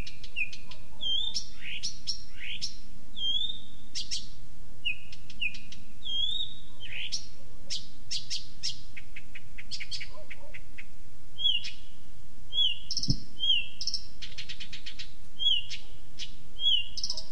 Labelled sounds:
Blyth's Reed Warbler (Acrocephalus dumetorum)
- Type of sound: song